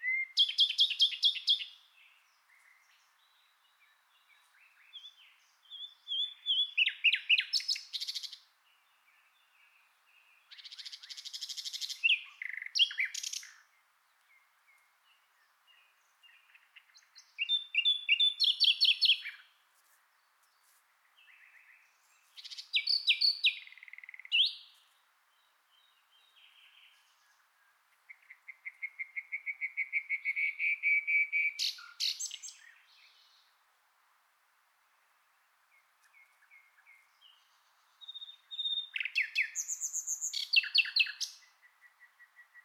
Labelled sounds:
Common Nightingale (Luscinia megarhynchos)
- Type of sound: song